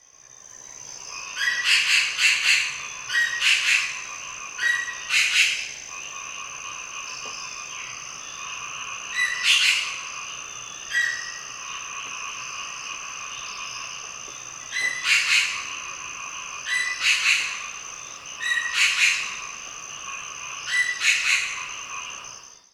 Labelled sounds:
Red-billed Blue Magpie (Urocissa erythroryncha)
- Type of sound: call
- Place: Huai Kha Khaeng Wildlife Sanctuary, Mae Poen District, Nakhon Sawan, Thailand
- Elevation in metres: 220
- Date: 2014-07-23 09:00